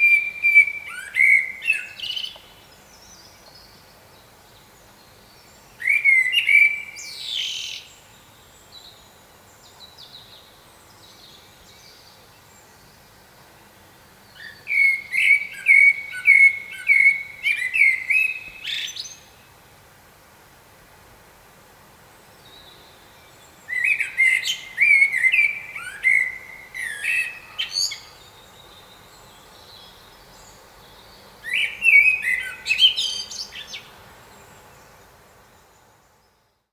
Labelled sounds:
Common Blackbird (Turdus merula)
- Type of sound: song